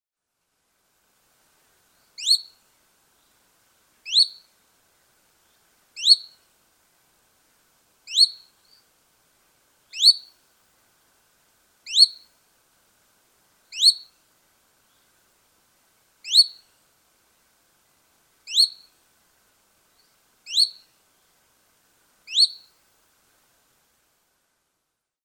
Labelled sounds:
Yellow-olive Flatbill (Tolmomyias sulphurescens)
- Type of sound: call
- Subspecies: pallescens
- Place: Serrania de Acambuco (Finca Falcon), Tartagal, Salta, Argentina